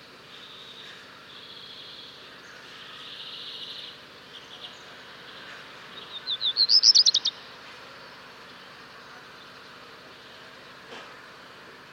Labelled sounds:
Black Redstart (Phoenicurus ochruros)
- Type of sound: song